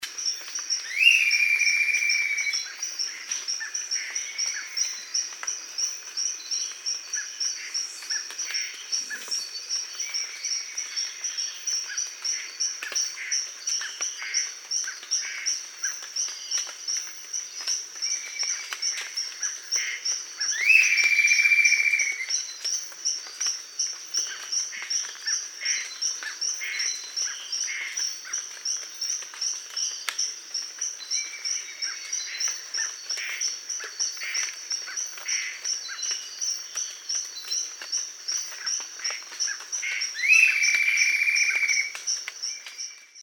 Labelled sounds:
Curve-billed Scythebill (Campylorhamphus procurvoides)
- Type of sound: song
- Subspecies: multostriatus
- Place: Cristalino Jungle Lodge, MT, Brazil
- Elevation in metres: 250
- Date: 2003-11-26 05:06
- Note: Terra firme forest. Second bird singing further off